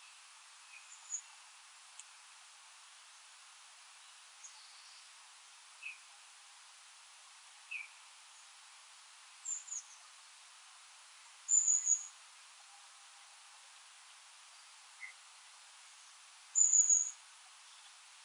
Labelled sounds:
Long-tailed Tit (Aegithalos caudatus)
- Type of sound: call